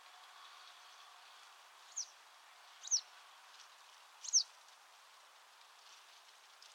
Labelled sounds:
Western Yellow Wagtail (Motacilla flava)
- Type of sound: call
- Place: Saint-Pavace, Sarthe, Pays de la Loire, France
- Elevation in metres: 50
- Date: 2021-04-07 16:00